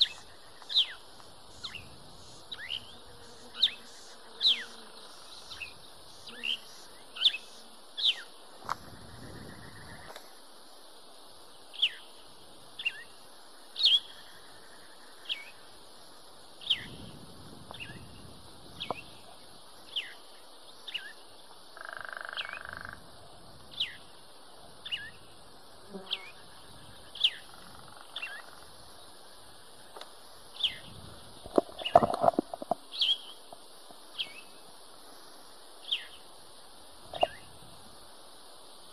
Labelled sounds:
Grey Vireo (Vireo vicinior)
- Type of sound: song